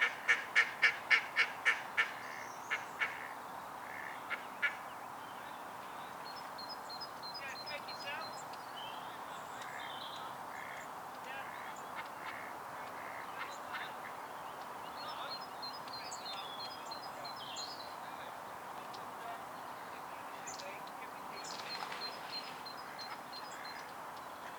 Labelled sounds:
Mallard (Anas platyrhynchos)